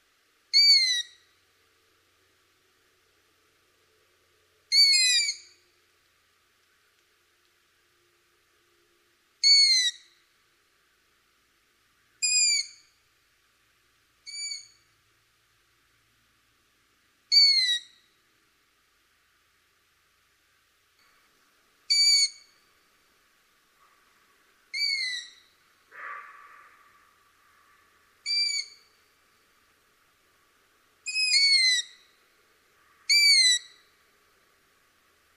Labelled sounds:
Long-eared Owl (Asio otus)
- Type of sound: calls from juvenile